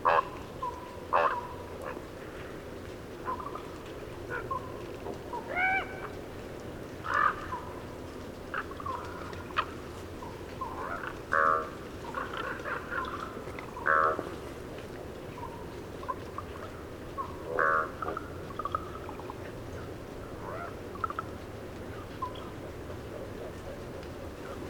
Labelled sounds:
Northern Raven (Corvus corax)
- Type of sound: call